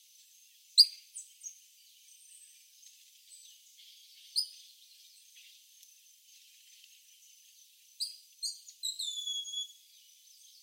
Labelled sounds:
Jamaican Becard (Pachyramphus niger)
- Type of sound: call, song
- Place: Ecclesdown Rd, Jamaica
- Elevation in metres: 300
- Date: 2016-03-09 14:30